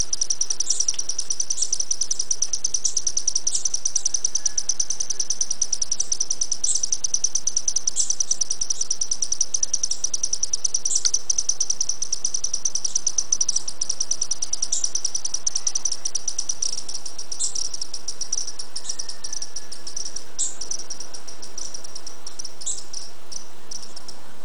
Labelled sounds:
Violet-capped Woodnymph (Thalurania glaucopis)
- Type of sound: song
- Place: Sitio Tomio, Salete, Santa Catarina State, Brazil
- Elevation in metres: 460
- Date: 2011-05-30 16:06